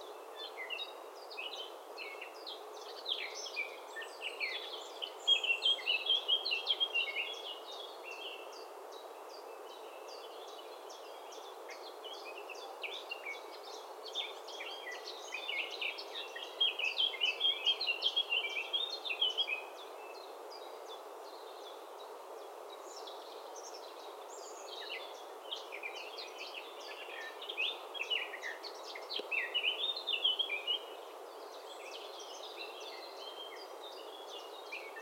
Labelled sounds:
Eurasian Blackcap (Sylvia atricapilla)
- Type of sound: song